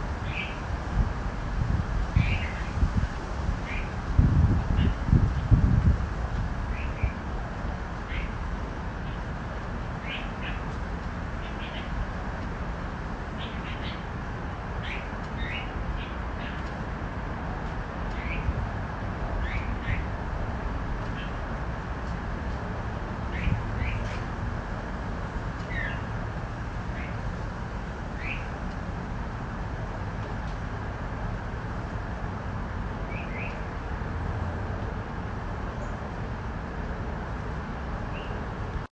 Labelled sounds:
Red-vented Bulbul (Pycnonotus cafer)
- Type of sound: song